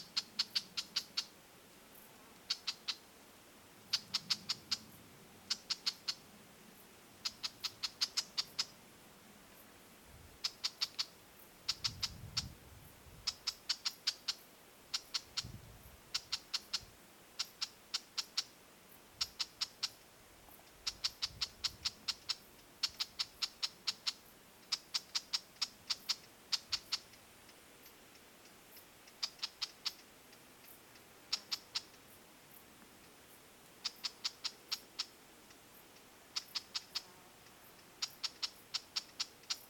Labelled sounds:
Red-backed Shrike (Lanius collurio)
- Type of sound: alarm call